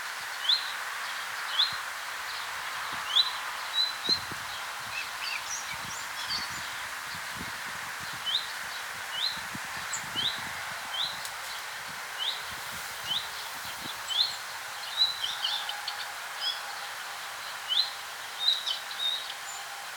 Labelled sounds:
Common Redstart (Phoenicurus phoenicurus)
- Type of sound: song